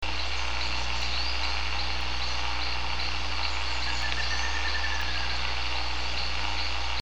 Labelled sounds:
Chestnut-backed Antshrike (Thamnophilus palliatus)
- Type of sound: song
- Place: Sítio da Trindade, Recife, Pernambuco, Brazil
- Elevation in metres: 0
- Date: 2006-07-16 11:45